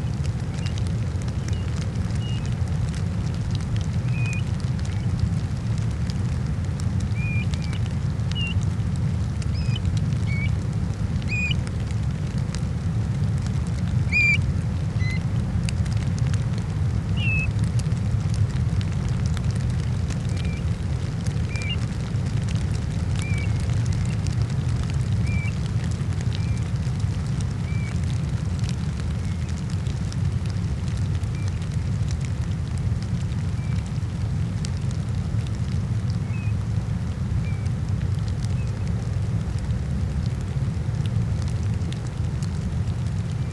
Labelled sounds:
European Golden Plover (Pluvialis apricaria)
- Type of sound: nocturnal flight call